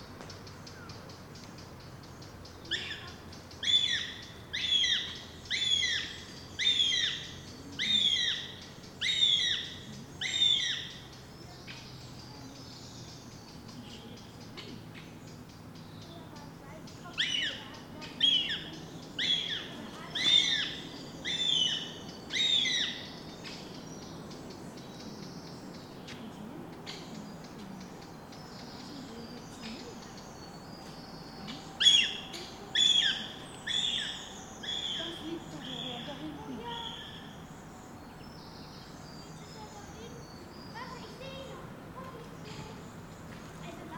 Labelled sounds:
Northern Goshawk (Accipiter gentilis)